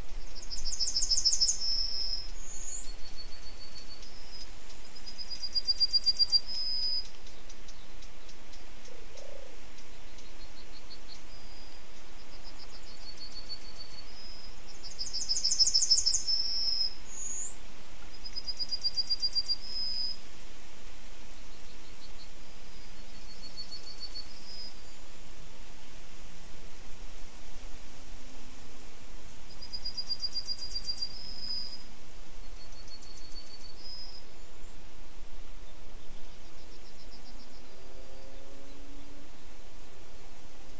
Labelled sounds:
Yellowhammer (Emberiza citrinella)
- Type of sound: song